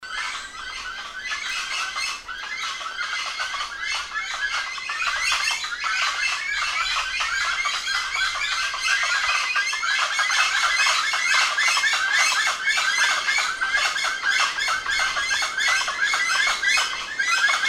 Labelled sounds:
Grey-headed Chachalaca (Ortalis cinereiceps)
- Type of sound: call
- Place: Altos del Torreón, Altos de Cerro Azul, Panama
- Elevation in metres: 800
- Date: 2011-04-01
- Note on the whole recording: Alarm calls - several birds